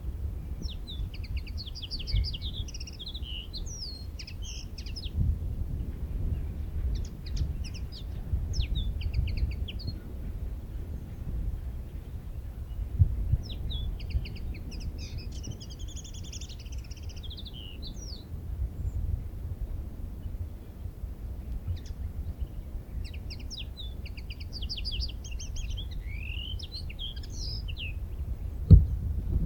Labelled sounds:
Common Linnet (Linaria cannabina)
- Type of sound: song
- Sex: male
- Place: Flesland, Bergen, Vestland, Norway
- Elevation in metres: 20
- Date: 2022-06-30 15:30